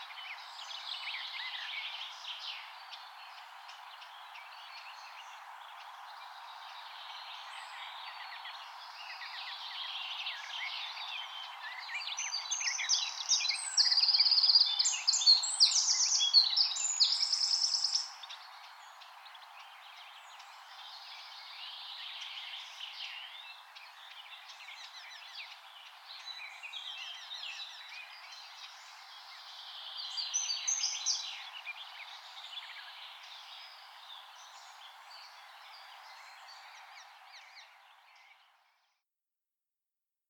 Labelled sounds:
Eurasian Wren (Troglodytes troglodytes)
- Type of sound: song